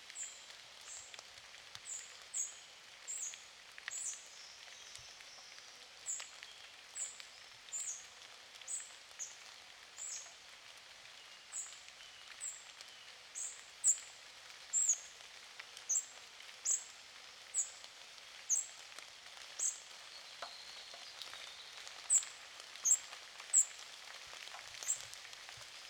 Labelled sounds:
Spotted Flycatcher (Muscicapa striata)